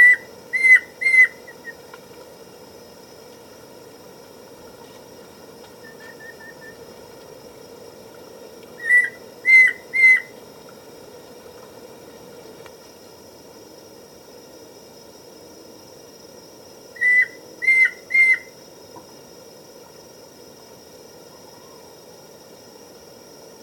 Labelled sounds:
White-bellied Antpitta (Grallaria hypoleuca)